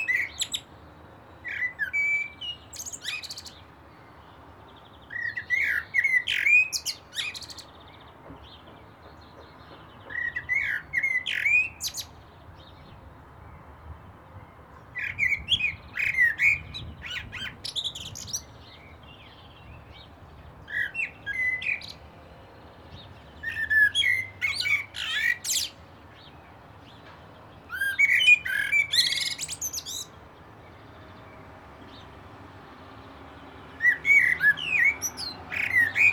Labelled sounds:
Common Blackbird (Turdus merula)